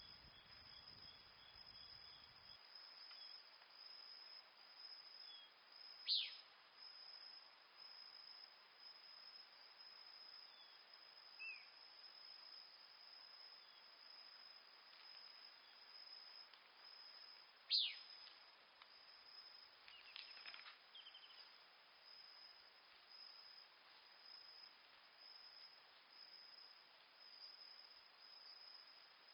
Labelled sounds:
Mountain Elaenia (Elaenia frantzii)
- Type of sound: call